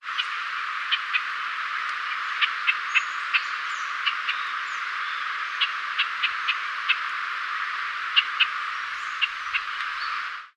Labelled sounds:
Cabanis's Spinetail (Synallaxis cabanisi)
- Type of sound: song
- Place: Villa Rica Coffee plantations, Pasco, Peru
- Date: 2008-08-02 08:00
- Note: ID certainty 100%. (Archiv. tape 535 side A track 156 seq. A)